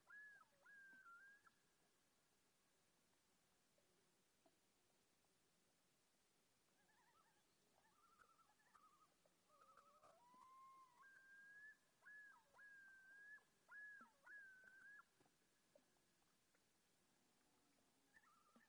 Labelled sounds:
Common Loon (Gavia immer)